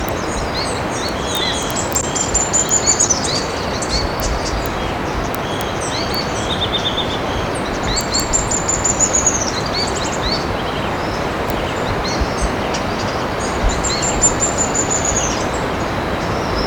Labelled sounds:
Ash-browed Spinetail (Cranioleuca curtata)
- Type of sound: song
- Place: San Pedro (i.e. Cock of the Rock Lodge), Manu Road (1500-1700), Peru
- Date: 2001-10-15 06:30
- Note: remarks belonging to initial ID of Xenops rutilans:Certainty: 90%. series of three songs; bird not seen and song sounds a bit weird. Habitat: Montane forest (>1000 m asl), Roadside, Secondary growth. Ref: CR01A320